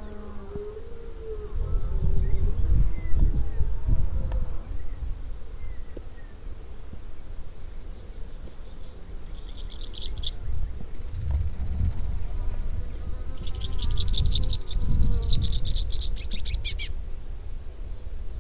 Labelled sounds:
Greater Yellow Finch (Sicalis auriventris)
- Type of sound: song